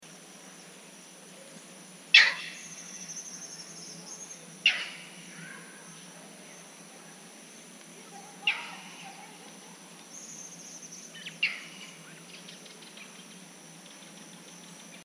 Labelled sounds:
Striated Heron (Butorides striata)
- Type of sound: flight call
- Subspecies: striata
- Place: Reserva Ecológica dos Petroleiros, Tinguá, Nova Iguaçu, RJ, Brazil
- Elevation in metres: 110
- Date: 2016-12-03 16:00
- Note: RPPN Sindipetro, Tingua